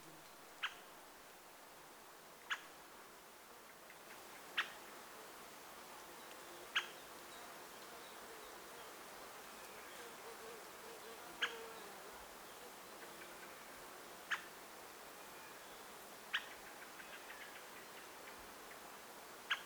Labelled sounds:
White-backed Woodpecker (Dendrocopos leucotos)
- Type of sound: call
- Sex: female
- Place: Stolinski rajon, Brest Region, Belarus
- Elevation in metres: 130
- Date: 2016-07-01 13:00